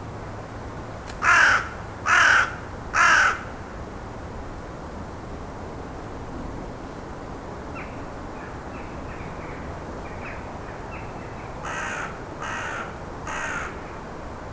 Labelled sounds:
Hooded Crow (Corvus cornix)